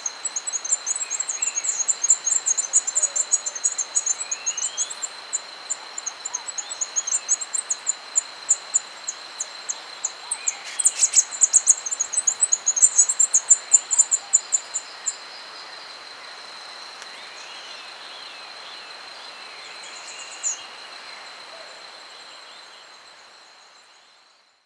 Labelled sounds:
Blue-winged Mountain Tanager (Anisognathus somptuosus)
- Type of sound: song